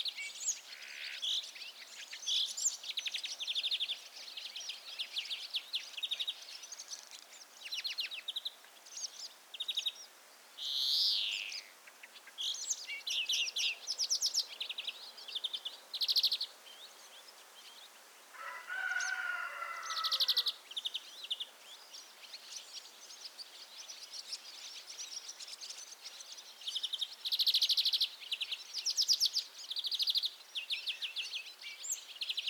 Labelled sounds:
European Greenfinch (Chloris chloris)
- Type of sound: song